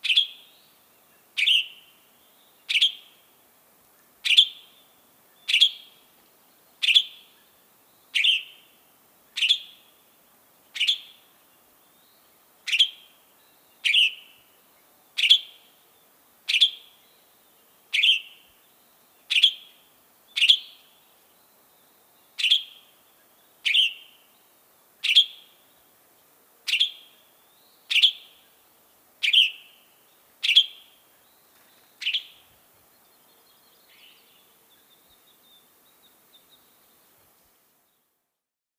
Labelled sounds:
Western Tanager (Piranga ludoviciana)
- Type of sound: call